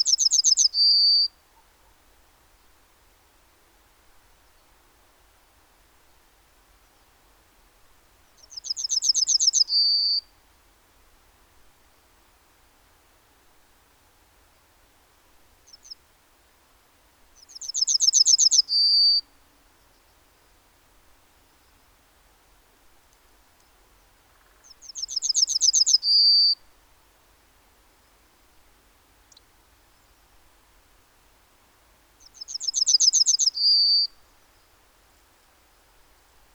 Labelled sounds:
Yellowhammer (Emberiza citrinella)